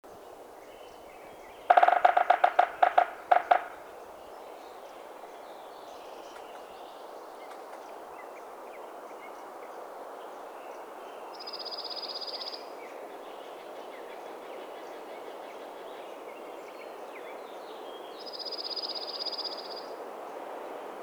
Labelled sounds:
Red-breasted Sapsucker (Sphyrapicus ruber)
- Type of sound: call, drumming
- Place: Green Valley Campground, San Bernardino County, California, United States
- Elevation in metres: 2200
- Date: 2015-05-10 08:34